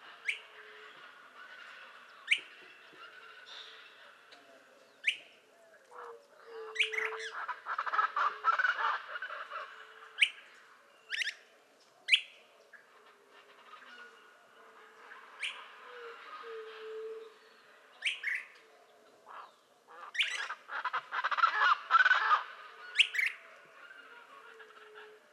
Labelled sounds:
Rufous-bellied Chachalaca (Ortalis wagleri)
- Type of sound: song